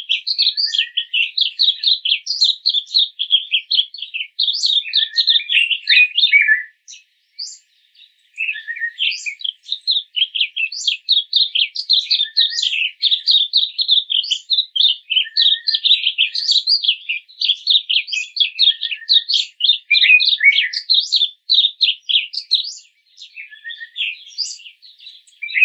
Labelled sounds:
Orange River White-eye (Zosterops pallidus)
- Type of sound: song